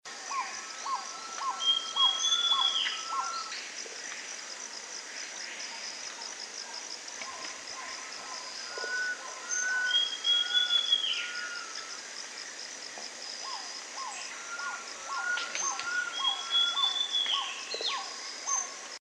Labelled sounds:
Southern Chestnut-tailed Antbird (Sciaphylax hemimelaena)
- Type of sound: song
- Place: Serra da Providência, Reserva Biológica do Jarú, Ji-Paraná, Rondônia, Brazil
- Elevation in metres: 430
- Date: 2006-09-14 8:07
- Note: DCB 549-5i